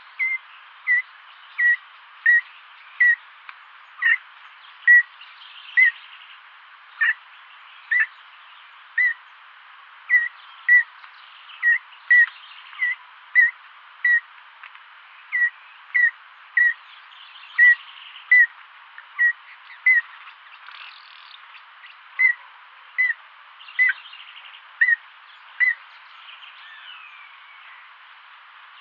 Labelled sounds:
Olive-crowned Crescentchest (Melanopareia maximiliani)
- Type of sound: call
- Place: Along road down to the Río Khatu; near Inquisivi, La Paz, Bolivia
- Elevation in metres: 2300
- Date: 2015-05-11 09:00
- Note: soft contact call given in response to playback